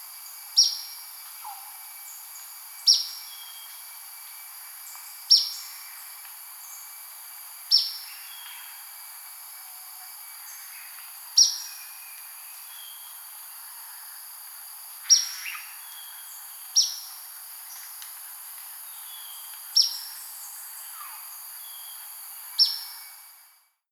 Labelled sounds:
Ornate Flycatcher (Myiotriccus ornatus)
- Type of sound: call
- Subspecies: phoenicurus
- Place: Wild Sumaco, Napo, Ecuador
- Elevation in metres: 1700
- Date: 2017-10-19 07:45